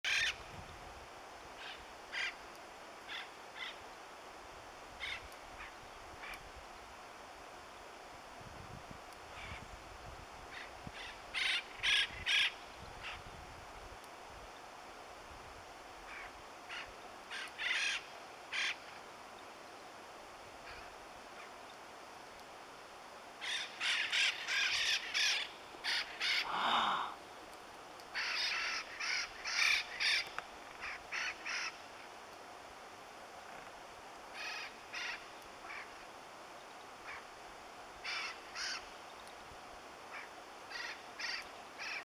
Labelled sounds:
Yellow-eared Parrot (Ognorhynchus icterotis)
- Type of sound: song
- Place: Murillo, Tolima, Colombia
- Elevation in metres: 3000
- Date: 2013-11-09 11:00
- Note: Grupo de alrededor 30 individuos